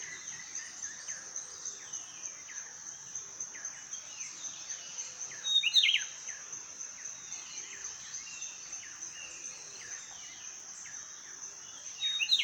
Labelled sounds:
Rufous-breasted Wren (Pheugopedius rutilus)
- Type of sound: song
- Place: El Valle de Antón, Coclé Province, Panama
- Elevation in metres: 600
- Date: 2021-04-17 07:04